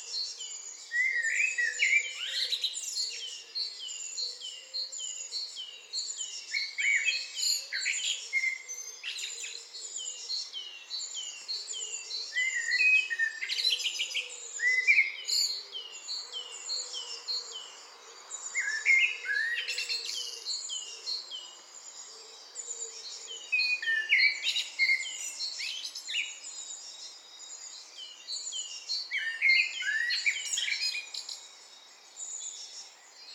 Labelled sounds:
Common Blackbird (Turdus merula)
- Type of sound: song